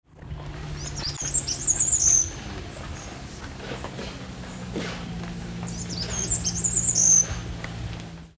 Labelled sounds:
Mountain Wren (Troglodytes solstitialis)
- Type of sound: song
- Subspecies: solstitialis
- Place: Pichincha: turnoff to Mindo, Ecuador
- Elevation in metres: 1650
- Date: 1999-01-28